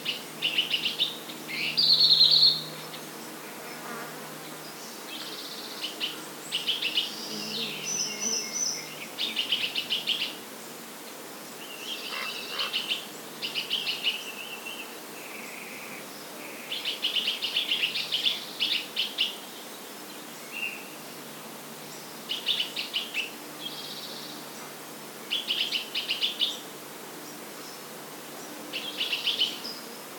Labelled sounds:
Bewick's Wren (Thryomanes bewickii)